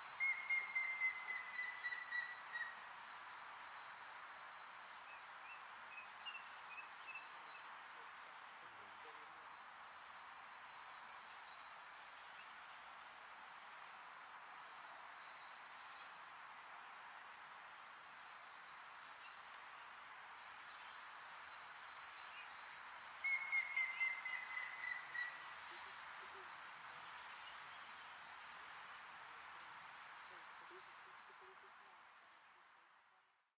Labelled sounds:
Grey-headed Woodpecker (Picus canus)